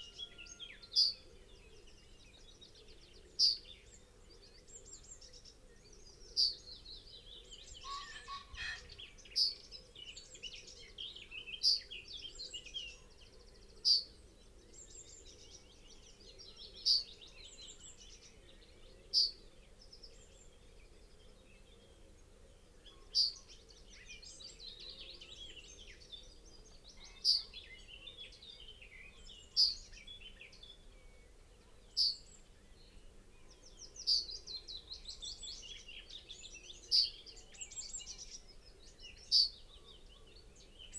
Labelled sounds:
Yellowhammer (Emberiza citrinella)
- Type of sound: call